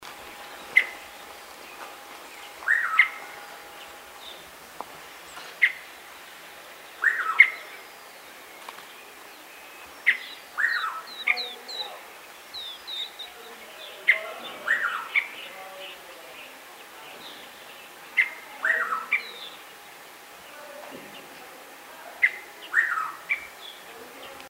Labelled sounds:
Rusty-cheeked Scimitar Babbler (Erythrogenys erythrogenys)
- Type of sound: song
- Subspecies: ferrugilatus
- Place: Wangdue Phodrang, Wangdue Phodrang, Bhutan
- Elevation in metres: 1200
- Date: 2012-11-08 08:00
- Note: Two birds in the grounds of the lodge duetting